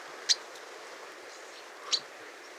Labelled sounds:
European Pied Flycatcher (Ficedula hypoleuca)
- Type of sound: call
- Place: Ouessant, Finistère, Bretagne, France
- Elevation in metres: 20
- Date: 2020-08-16 09:00